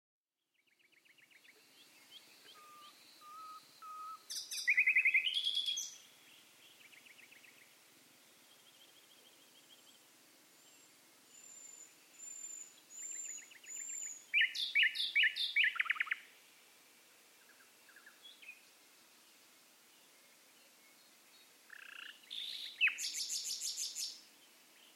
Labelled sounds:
Common Nightingale (Luscinia megarhynchos)
- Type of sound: song
- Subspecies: africana
- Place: Darkesh, Maneh Va Samalqan, North Khorasan Province, Iran
- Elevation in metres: 1200
- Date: 2022-04-30 00:10